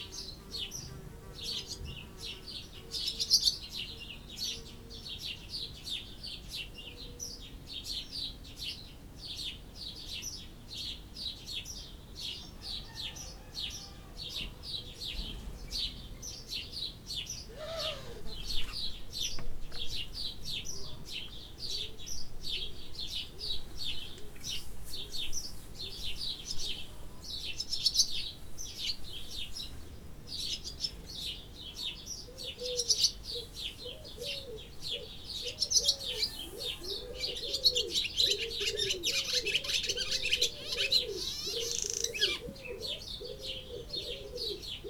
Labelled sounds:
Barn Swallow (Hirundo rustica)
- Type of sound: call